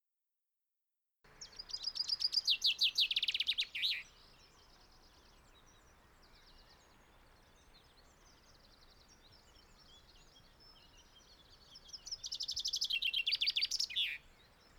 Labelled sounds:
Common Chaffinch (Fringilla coelebs)
- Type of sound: song
- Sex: male
- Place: Pontorson, Manche, Normandie, France
- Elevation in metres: 20
- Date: 2020-04-18 09:00